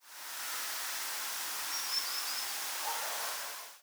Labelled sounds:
Common Sandpiper (Actitis hypoleucos)
- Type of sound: nocturnal flight call
- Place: Tartu, Tartu City, Tartu maakond, Estonia
- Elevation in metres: 70
- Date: 2020-09-07 00:30